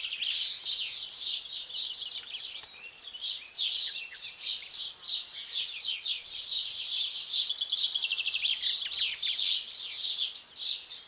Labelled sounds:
House Sparrow (Passer domesticus)